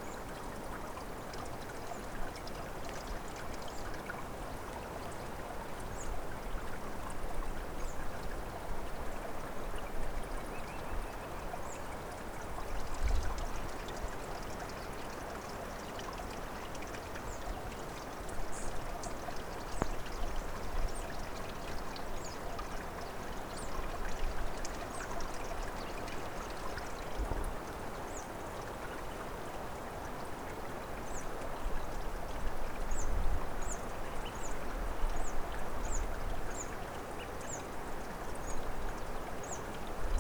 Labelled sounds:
Pine Siskin (Spinus pinus)
- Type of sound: call